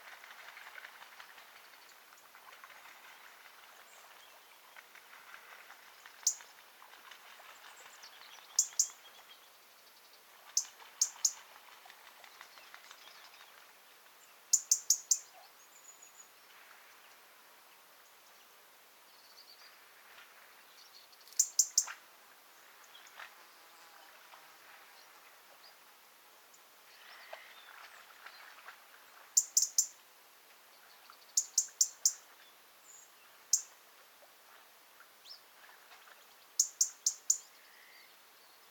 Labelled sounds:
European Robin (Erithacus rubecula)
- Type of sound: call